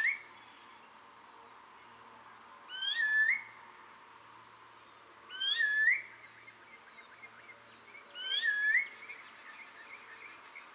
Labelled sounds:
Clay-colored Thrush (Turdus grayi)
- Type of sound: call